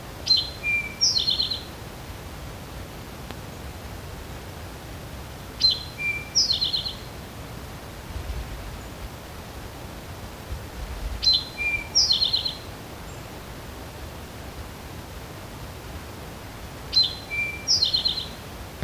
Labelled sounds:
Eastern Towhee (Pipilo erythrophthalmus)
- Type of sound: song
- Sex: male
- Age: adult
- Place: Hawk Creek Township (near Sacred Heart), Renville County, Minnesota, United States
- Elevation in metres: 300
- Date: 2020-05-19 10:00
- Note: Minnesota River Valley scenic road with sloping deciduous woodlands along 20 miles of road. Hear about 30 individuals along this road